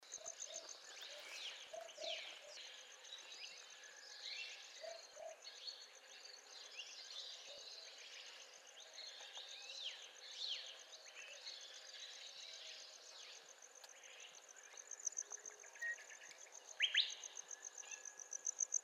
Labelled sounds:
Russet-crowned Motmot (Momotus mexicanus)
- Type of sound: call
- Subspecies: vanrossemi
- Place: Arroyo Uvalama, Álamos, Sonora, Mexico
- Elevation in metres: 400
- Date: 2018-05-10 05:11
- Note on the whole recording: 1st recording of these individuals of four; (XC446469, XC446470, XC446471, XC446473)